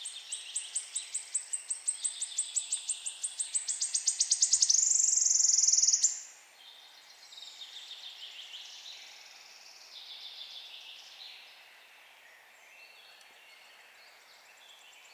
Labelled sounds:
Wood Warbler (Phylloscopus sibilatrix)
- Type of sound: song